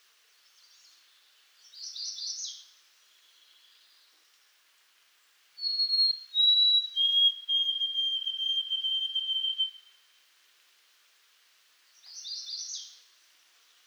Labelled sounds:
White-throated Sparrow (Zonotrichia albicollis)
- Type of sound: song